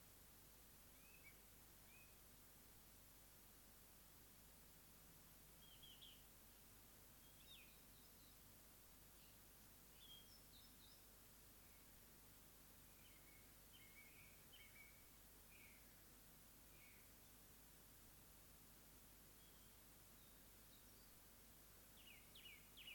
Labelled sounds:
Song Thrush (Turdus philomelos)
- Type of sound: song
- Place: Kinloch, Isle of Rum, Scotland, United Kingdom
- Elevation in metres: 10
- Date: 2021-04-13 20:40